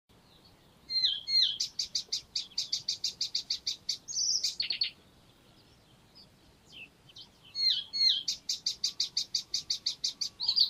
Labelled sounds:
Icterine Warbler (Hippolais icterina)
- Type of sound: song
- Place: Dahme-Spreewald (near Bestensee), Brandenburg, Germany
- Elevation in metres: 40
- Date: 2018-05-30 05:10